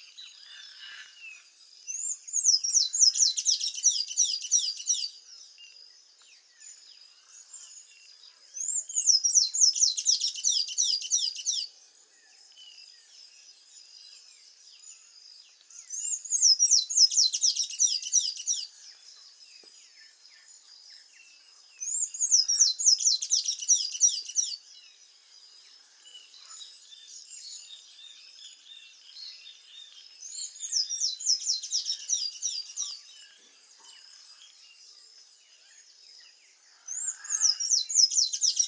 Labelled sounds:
Sayaca Tanager (Thraupis sayaca)
- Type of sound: dawn song